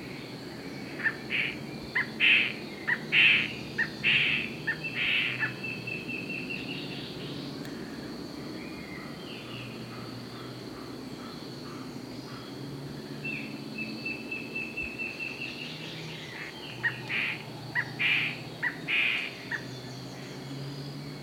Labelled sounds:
Grey Antbird (Cercomacra cinerascens)
- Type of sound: song